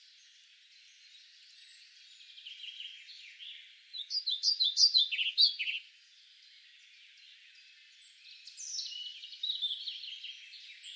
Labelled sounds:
European Pied Flycatcher (Ficedula hypoleuca)
- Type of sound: song